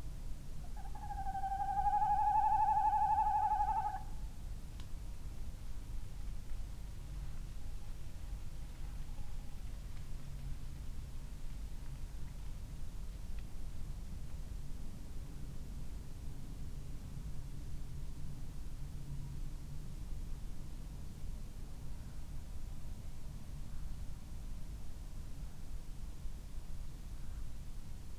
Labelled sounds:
Tawny Owl (Strix aluco)
- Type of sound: call